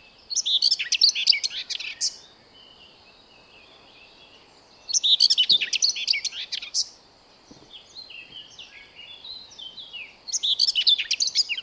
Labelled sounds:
Common Whitethroat (Curruca communis)